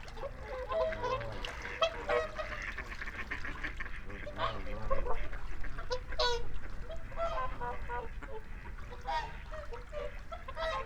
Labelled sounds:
Whooper Swan (Cygnus cygnus)